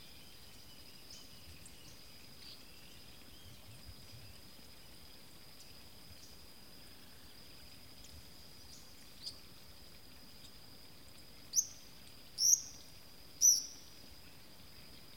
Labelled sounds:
Yellow-olive Flatbill (Tolmomyias sulphurescens)
- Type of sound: song